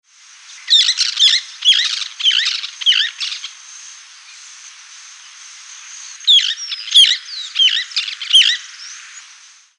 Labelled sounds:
Boat-billed Flycatcher (Megarynchus pitangua)
- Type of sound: call
- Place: Estancia La Rafaela, Bajo Chaco, Paraguay